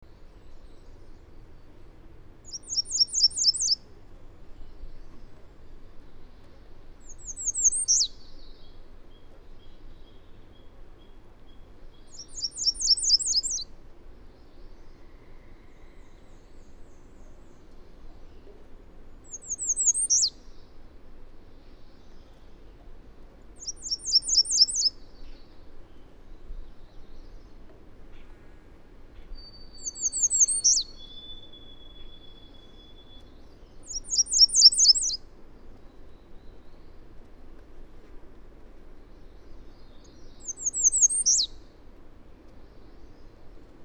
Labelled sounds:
American Redstart (Setophaga ruticilla)
- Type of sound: song
- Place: Lac-Supérieur, Les Laurentides Regional County Municipality, Quebec, Canada
- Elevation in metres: 320
- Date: 2008-06-07